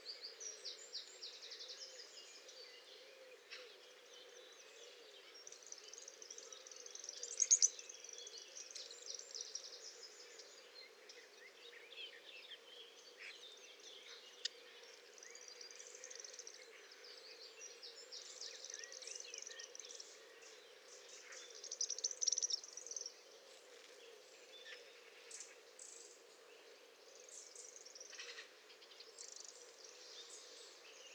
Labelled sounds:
Common Grasshopper Warbler (Locustella naevia)